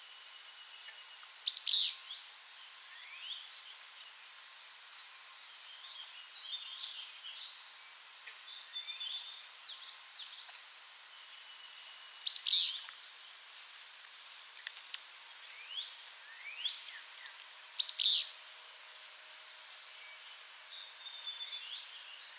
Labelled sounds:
Willow Flycatcher (Empidonax traillii)
- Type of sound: call
- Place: BENNETT MEADOWS, NORTHFIELD, MA, United States
- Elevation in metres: 60
- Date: 2013-06-06 06:00